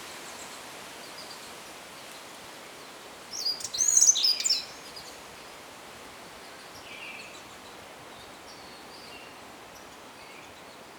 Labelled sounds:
Reunion Stonechat (Saxicola tectes)
- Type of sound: song